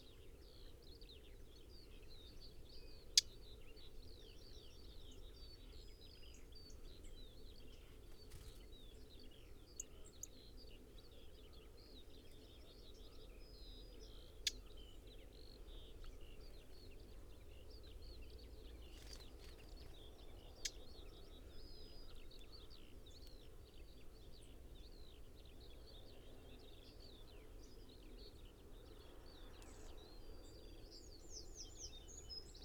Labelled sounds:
Lesser Whitethroat (Curruca curruca)
- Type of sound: call